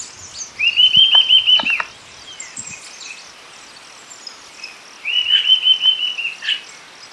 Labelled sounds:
Sibilant Sirystes (Sirystes sibilator)
- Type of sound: song
- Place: Resende, Rio de Janeiro, Brazil
- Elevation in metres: 800
- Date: 2021-09-23 14:43